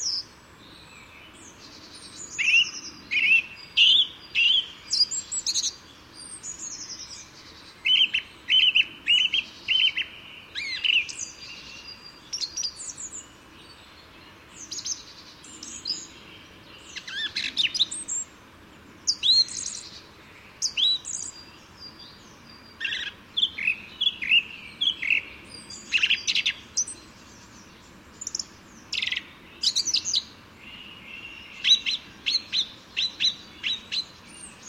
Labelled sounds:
Song Thrush (Turdus philomelos)
- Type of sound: song